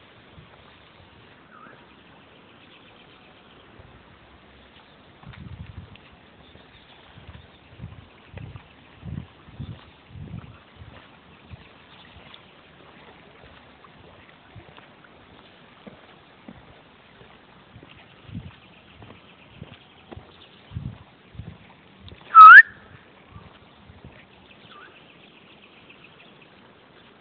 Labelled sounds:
Short-tailed Nighthawk (Lurocalis semitorquatus)